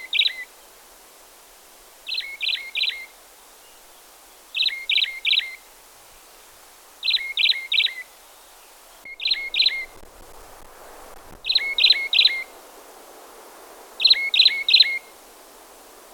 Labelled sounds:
Juniper Titmouse (Baeolophus ridgwayi)
- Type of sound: song